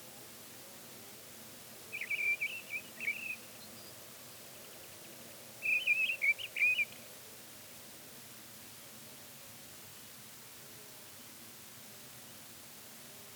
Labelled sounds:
Mistle Thrush (Turdus viscivorus)